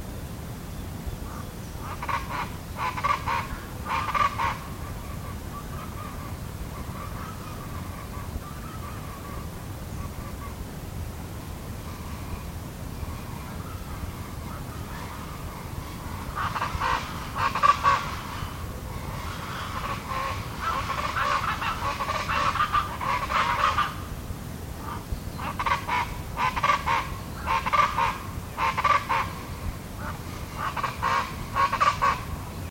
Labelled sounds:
Rufous-vented Chachalaca (Ortalis ruficauda)
- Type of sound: duet